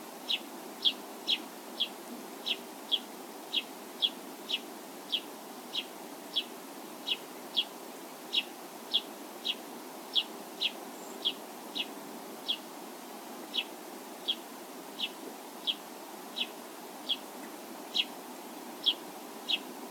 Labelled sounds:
Eurasian Tree Sparrow (Passer montanus)